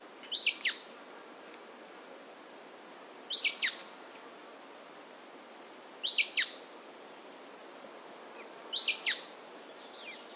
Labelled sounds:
Sulphur-bellied Flycatcher (Myiodynastes luteiventris)
- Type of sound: call
- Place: Mesa del Campanero, Sonora, Mexico
- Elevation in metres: 2100
- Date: 2015-08-14 13:00